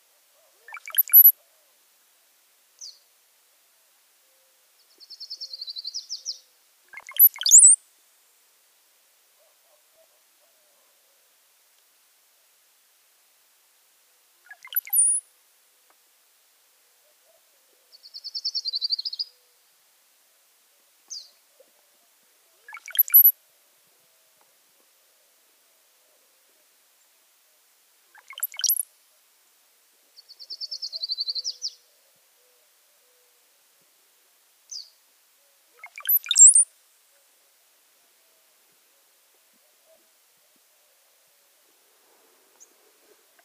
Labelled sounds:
Brown-headed Cowbird (Molothrus ater)
- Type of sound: song